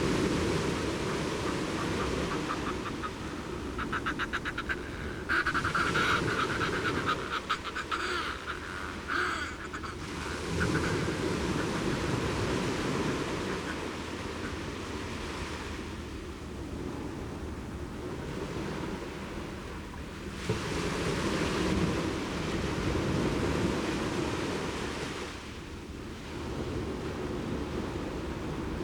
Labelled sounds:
Northern Fulmar (Fulmarus glacialis)
- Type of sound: call